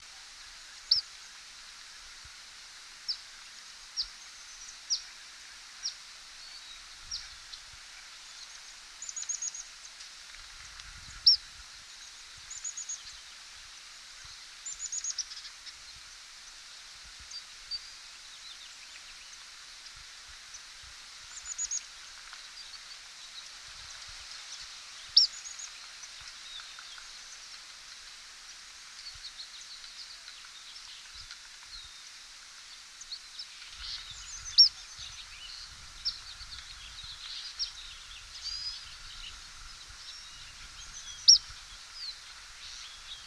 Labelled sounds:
Vermilion Flycatcher (Pyrocephalus obscurus)
- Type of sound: call
- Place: Patagonia Lake State Park, AZ, United States
- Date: 2007-02-17 07:40
- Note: ID certainty 100%. (Archiv. tape 500 side A track 267 seq. A)